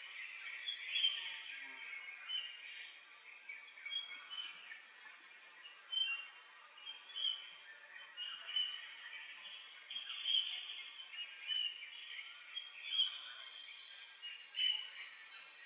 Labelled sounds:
White-starred Robin (Pogonocichla stellata)
- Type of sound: song